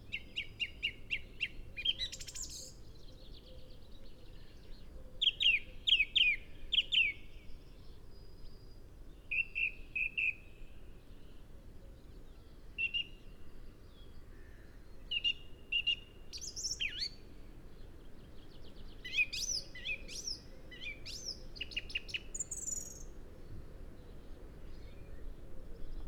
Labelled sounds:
Song Thrush (Turdus philomelos)
- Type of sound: song